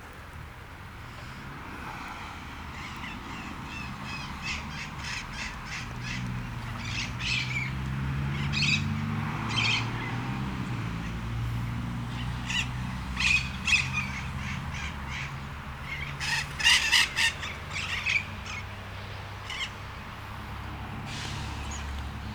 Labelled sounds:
Slender-billed Parakeet (Enicognathus leptorhynchus)